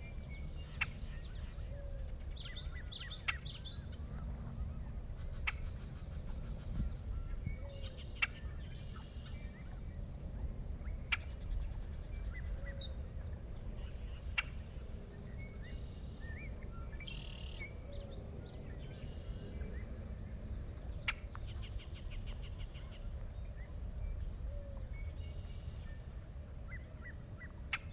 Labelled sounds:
Great-tailed Grackle (Quiscalus mexicanus)
- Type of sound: call